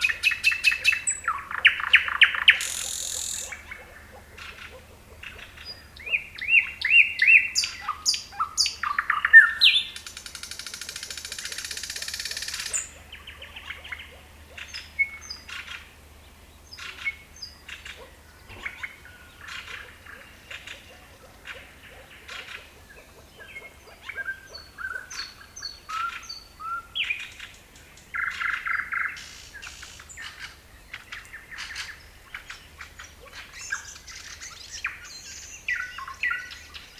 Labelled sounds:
Thrush Nightingale (Luscinia luscinia)